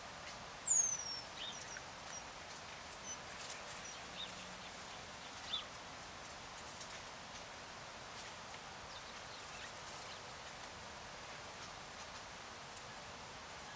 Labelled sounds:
Eurasian Penduline Tit (Remiz pendulinus)
- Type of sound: call